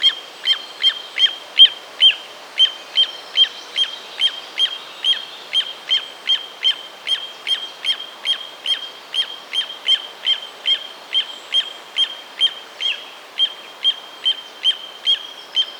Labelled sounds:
Little Ringed Plover (Charadrius dubius)
- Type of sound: alarm call